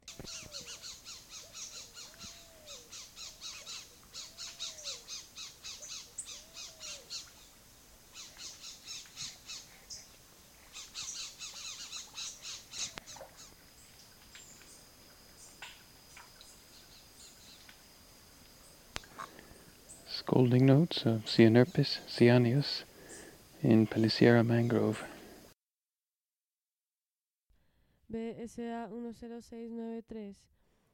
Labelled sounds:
Red-legged Honeycreeper (Cyanerpes cyaneus)
- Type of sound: call
- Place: Chocó, Bahía Solano, PNN Ensenada de Utría, al norte de Bahía Solano, Colombia
- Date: 1991-02-01